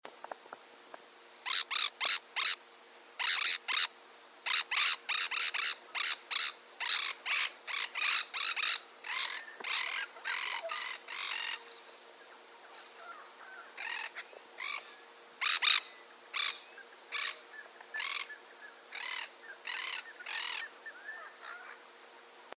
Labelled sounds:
Monk Parakeet (Myiopsitta monachus)
- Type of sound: call
- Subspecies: cotorra
- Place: Estancia Cambaras, Santa Cruz, Bolivia
- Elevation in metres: 100
- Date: 1999-07-29 07:55
- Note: Natural calls from two pairs that flew in and landed in the crown of a tree, 15m up, containing a large comunal nest at edge of lightly-grazed field with open grassland habitat nearby